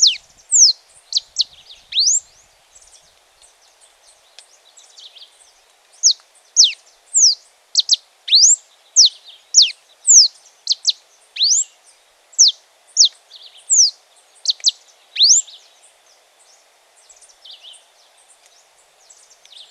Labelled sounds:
Ringed Warbling Finch (Microspingus torquatus)